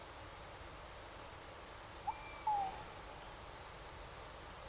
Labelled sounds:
Tawny Owl (Strix aluco)
- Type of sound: aberrant, nocturnal flight call
- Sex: male
- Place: la Ville Allio Plourhan, Côtes-d'Armor, Bretagne, France
- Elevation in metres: 80
- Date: 2020-11-04 02:00